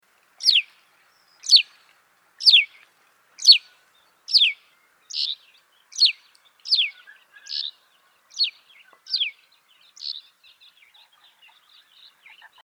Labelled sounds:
Plain-backed Pipit (Anthus leucophrys)
- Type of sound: call
- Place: Liben plains, Oromia, Ethiopia
- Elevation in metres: 1600
- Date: 2015-12-19